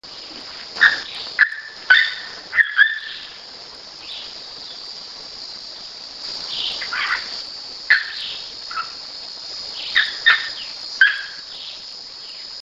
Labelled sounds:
Bare-throated Bellbird (Procnias nudicollis)
- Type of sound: call
- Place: Messianica Church - near Jaceguava, São Paulo - SP, Brazil
- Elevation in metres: 760
- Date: 2008-10-25 10:45
- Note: Imature in response of playback